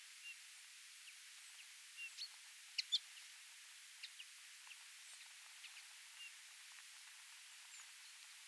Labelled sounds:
Common Linnet (Linaria cannabina)
- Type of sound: flight call
- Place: Gäfner Höhe, Laterns, Vorarlberg, Austria
- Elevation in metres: 1800
- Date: 2021-10-20 09:05